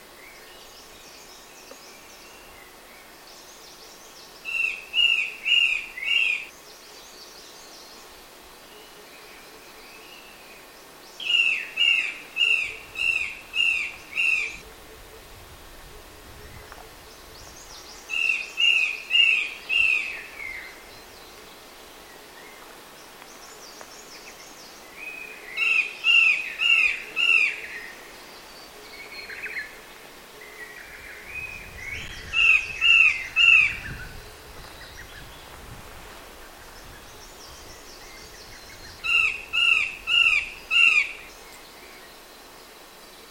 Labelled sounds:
Barred Laughingthrush (Ianthocincla lunulata)